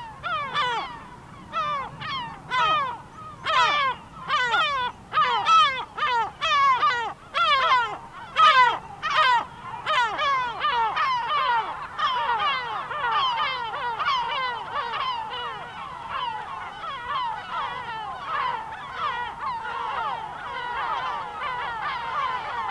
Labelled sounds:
Yellow-legged Gull (Larus michahellis)